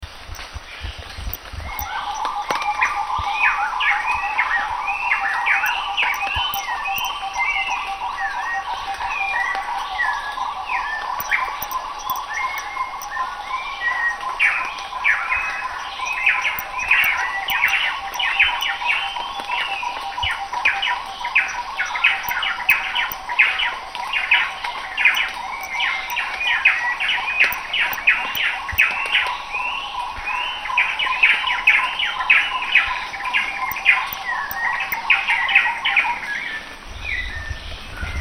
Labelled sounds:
Spot-winged Wood Quail (Odontophorus capueira)
- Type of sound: song
- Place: Caraguatatuba, Paraibuna, São Paulo, Brazil
- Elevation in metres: 800
- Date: 2015-10-19 07:30